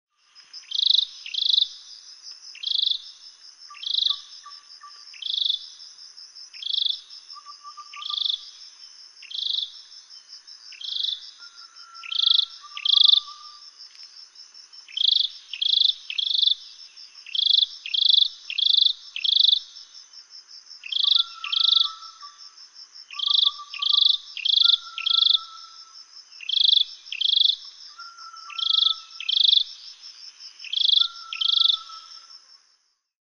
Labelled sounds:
Dark-necked Tailorbird (Orthotomus atrogularis)